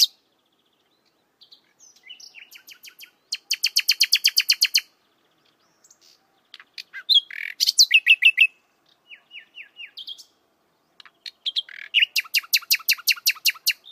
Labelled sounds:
Common Nightingale (Luscinia megarhynchos)
- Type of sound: aberrant